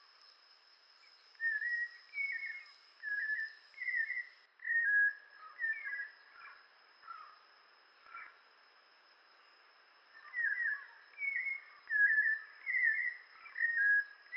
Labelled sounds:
White-necked Thrush (Turdus albicollis)
- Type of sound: song